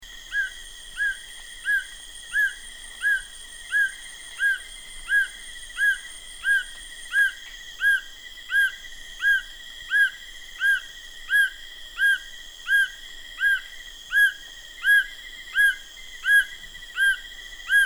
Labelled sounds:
Black Bushbird (Neoctantes niger)
- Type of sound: song
- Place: Mitu, Vaupes, Colombia
- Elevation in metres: 190
- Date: 2011-06-12 13:00
- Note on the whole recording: song from a male bird in response to playback